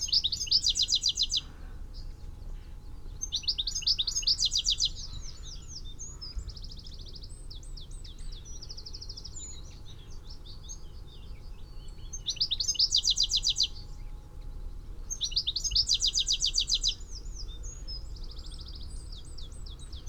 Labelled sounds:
European Goldfinch (Carduelis carduelis)